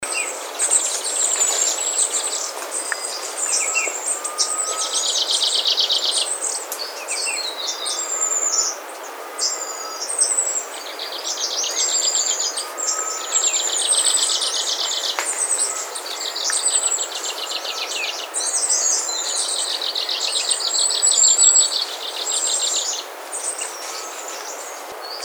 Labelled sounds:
Black-throated Bushtit (Aegithalos concinnus)
- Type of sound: call
- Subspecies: concinnus
- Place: Emei Feng, Fujian, China
- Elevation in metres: 950
- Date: 2014-05-13 10:00